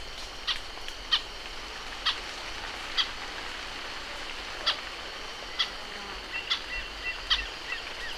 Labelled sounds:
Planalto Foliage-gleaner (Syndactyla dimidiata)
- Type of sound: call
- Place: Formoso, Minas Gerais, Brazil
- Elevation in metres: 850
- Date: 2016-10-18 09:30